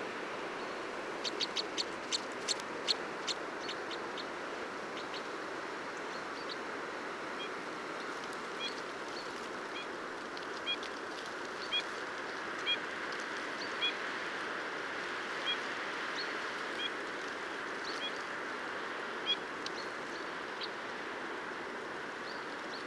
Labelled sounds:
Two-barred Crossbill (Loxia leucoptera)